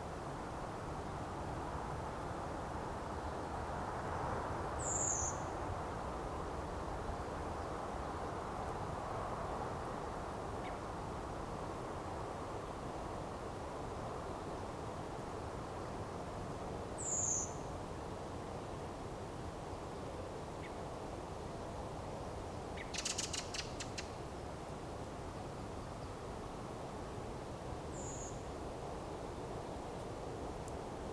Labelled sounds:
Redwing (Turdus iliacus)
- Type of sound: song